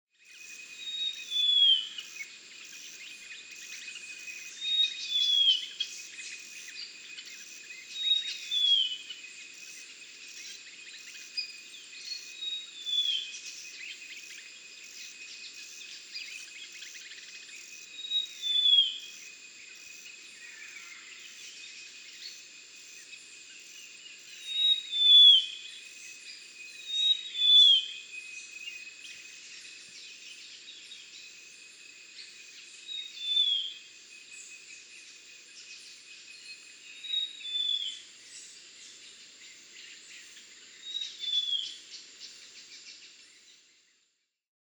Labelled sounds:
Tawny-crowned Greenlet (Tunchiornis ochraceiceps)